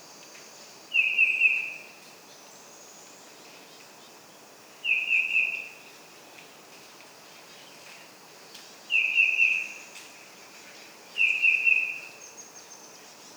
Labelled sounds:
Green Shrike-Vireo (Vireolanius pulchellus)
- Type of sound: song